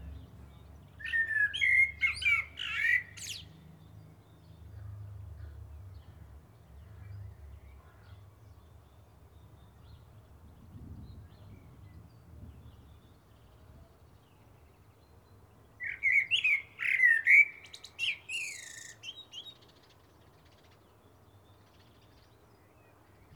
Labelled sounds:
Common Blackbird (Turdus merula)
- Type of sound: song